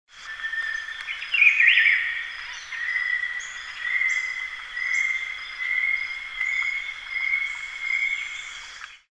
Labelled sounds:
Little Tinamou (Crypturellus soui)
- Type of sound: song
- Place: Sabana de Piedra - Santa Maria road, Monagas, Venezuela
- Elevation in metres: 800
- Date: 2003-08-01 07:30
- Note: ID certainty 100%. (Archiv. tape 174 side B track 20 seq. A)